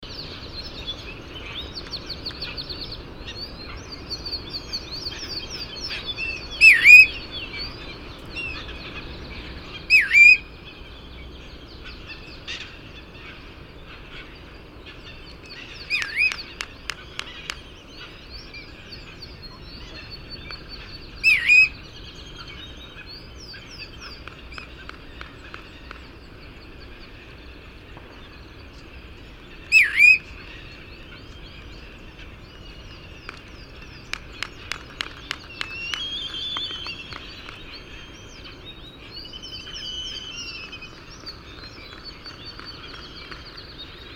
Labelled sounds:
Bristle-thighed Curlew (Numenius tahitiensis)
- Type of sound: call
- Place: Sand Island Midway Atoll, United States
- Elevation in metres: 10
- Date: 2012-03-13 14:00
- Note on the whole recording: Bristle-thighed curlew soundscape ... single bird ... distintive contact whistle